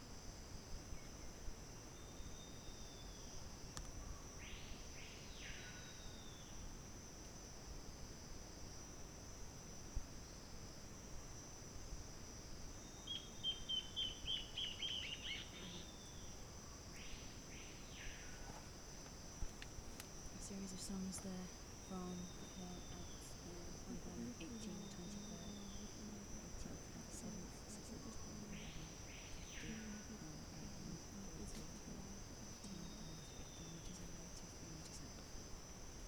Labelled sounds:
Peruvian Warbling Antbird (Hypocnemis peruviana)
- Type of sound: song